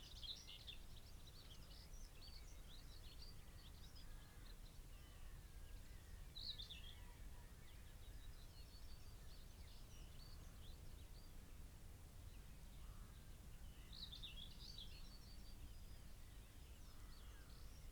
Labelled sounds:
Common Whitethroat (Curruca communis)
- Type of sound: song